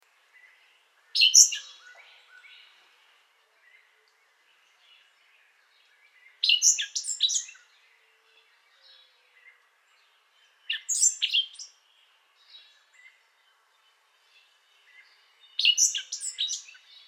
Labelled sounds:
Orange-billed Nightingale-Thrush (Catharus aurantiirostris)
- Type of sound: song
- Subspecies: clarus
- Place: Reserva Ecológica Sierra de San Juan--La Noria, Nayarit, Mexico
- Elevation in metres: 1300
- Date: 2019-04-26 10:07